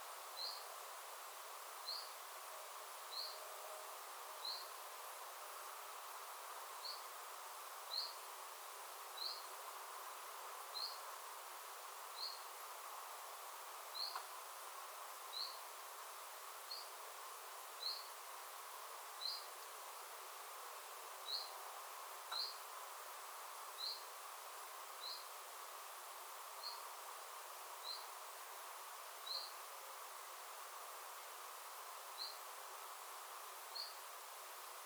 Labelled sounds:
Common Chiffchaff (Phylloscopus collybita)
- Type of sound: call